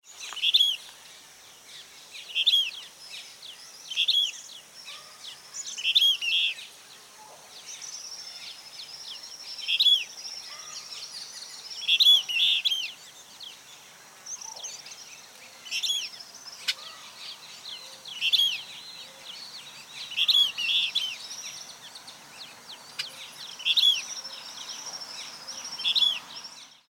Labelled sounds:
Yellow-bellied Elaenia (Elaenia flavogaster)
- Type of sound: dawn song
- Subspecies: flavogaster
- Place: Mana, village, French Guiana
- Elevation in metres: 2
- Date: 2008-06-29